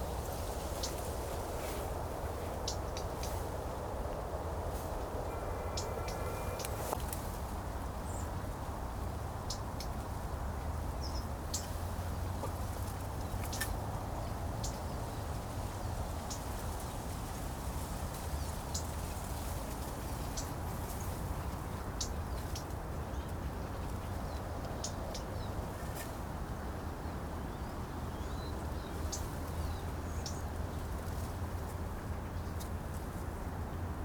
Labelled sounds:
Common Redstart (Phoenicurus phoenicurus)
- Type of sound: call